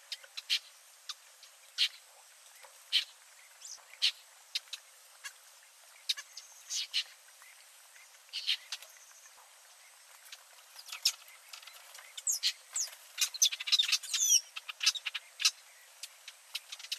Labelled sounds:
Black-headed Weaver (Ploceus melanocephalus)